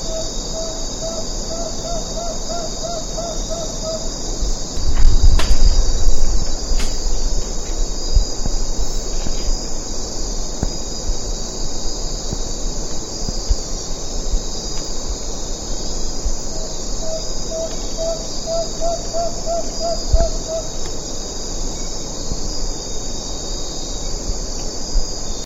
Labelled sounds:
Tawny-bellied Screech Owl (Megascops watsonii)
- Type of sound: alternate song?